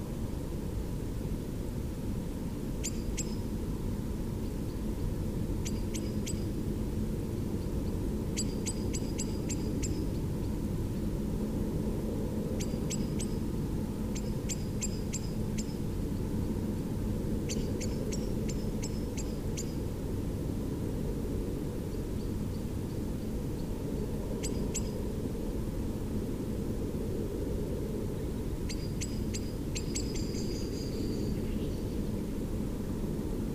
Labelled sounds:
Common Blackbird (Turdus merula)
- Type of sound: alarm call